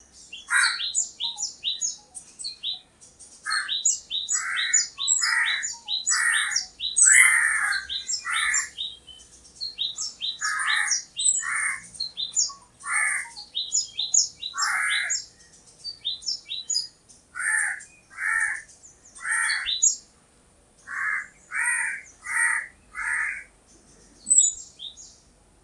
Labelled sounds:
Loten's Sunbird (Cinnyris lotenius)
- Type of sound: call
- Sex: male
- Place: Chelamattom, India
- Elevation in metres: 20
- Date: 2019-07-12 12:30
- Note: from a mango tree 15 ft high